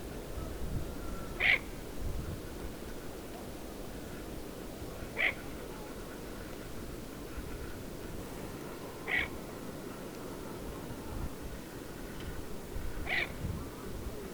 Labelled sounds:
Common Goldeneye (Bucephala clangula)
- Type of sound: call
- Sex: female
- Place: Siemianówka Reservoir, Podlaskie Voivodeship, Poland
- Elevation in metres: 140
- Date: 2015-03-01 13:00
- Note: shortened intervals between vocalizations